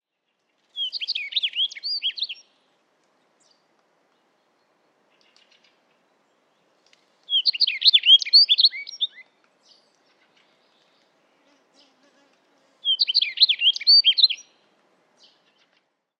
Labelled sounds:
Rustic Bunting (Emberiza rustica)
- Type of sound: song
- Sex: male
- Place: Stor-Bränntjärnmyran, Vindeln Municipality, Västerbottens län, Sweden
- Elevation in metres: 220
- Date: 2023-06-08 17:30